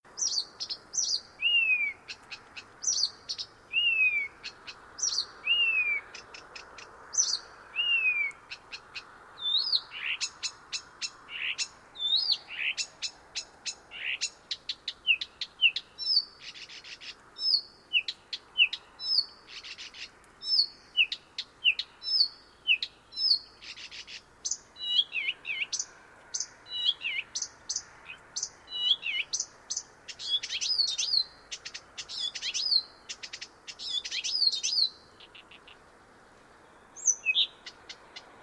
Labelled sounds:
Blyth's Reed Warbler (Acrocephalus dumetorum)
- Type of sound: imitation, song
- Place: Hagby ekopark, Täby, Stockholms län, Sweden
- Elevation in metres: 10
- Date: 2016-06-12 23:00
- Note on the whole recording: Mimicking mobile phone ring signal? 06:13, 08:13